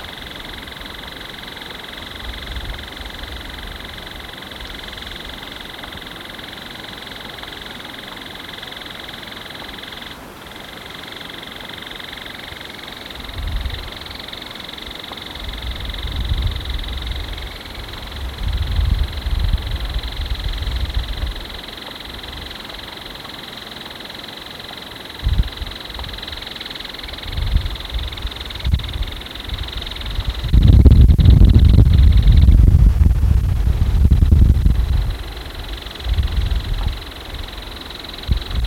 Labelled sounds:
Loja Tapaculo (Scytalopus androstictus)
- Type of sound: song